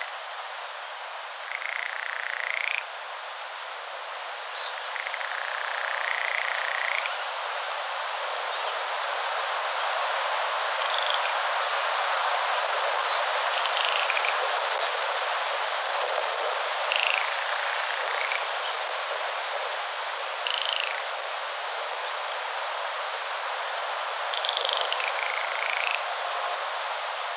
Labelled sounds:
Baillon's Crake (Zapornia pusilla)
- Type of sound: song